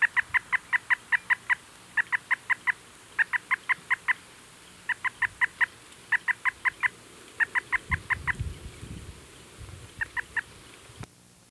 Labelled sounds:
Blackish Tapaculo (Scytalopus latrans)
- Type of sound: call